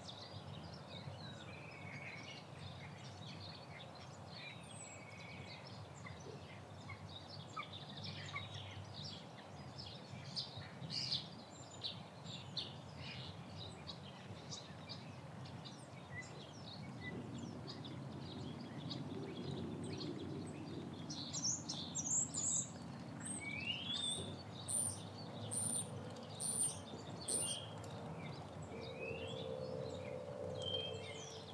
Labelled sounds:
Common Starling (Sturnus vulgaris)